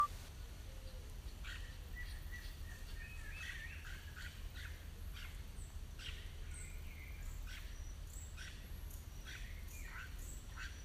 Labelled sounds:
Plain Antvireo (Dysithamnus mentalis)
- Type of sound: song
- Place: Puerto Iguazú, Iguazú, Misiónes, Argentina
- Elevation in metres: 240
- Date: 2016-10-14 09:16